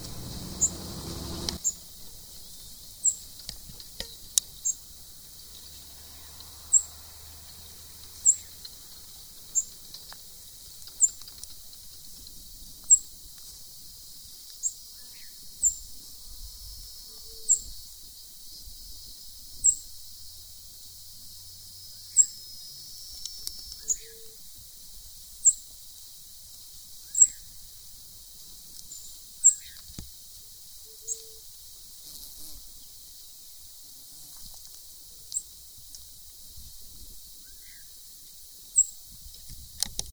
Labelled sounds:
Buff-bridled Inca Finch (Incaspiza laeta)
- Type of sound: song